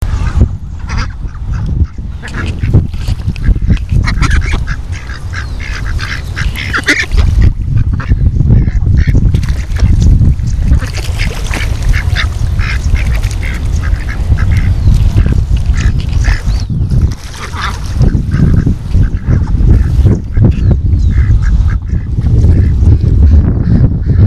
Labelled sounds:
Mallard (Anas platyrhynchos)
- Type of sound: call
- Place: Parque Timiza, Bogota, Colombia
- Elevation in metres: 2550
- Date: 2008-09-22 11:00
- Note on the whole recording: Noteworthy feral population in South America